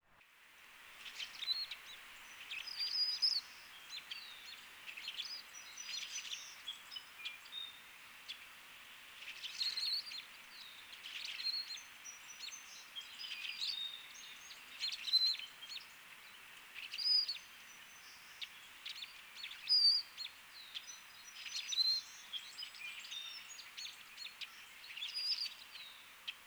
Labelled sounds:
Rusty Blackbird (Euphagus carolinus)
- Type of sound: song
- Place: Bethayres (near Bryn Athyn), Montgomery County, Pennsylvania, United States
- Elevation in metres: 40
- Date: 2023-02-22 08:36